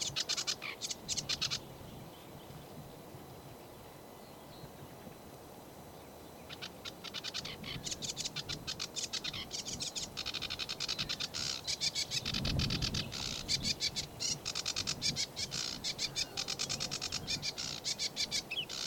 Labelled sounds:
Sedge Warbler (Acrocephalus schoenobaenus)
- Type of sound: song